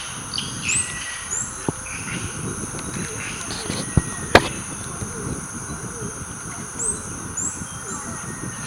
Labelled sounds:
Bar-breasted Piculet (Picumnus aurifrons)
- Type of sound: call
- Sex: male
- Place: Uarini, State of Amazonas, Brazil
- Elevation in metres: 40
- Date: 2018-04-02 07:30